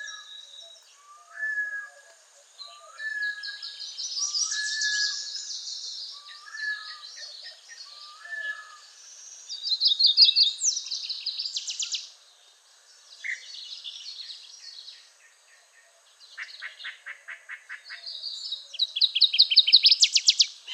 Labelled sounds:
Grey Hawk (Buteo plagiatus)
- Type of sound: song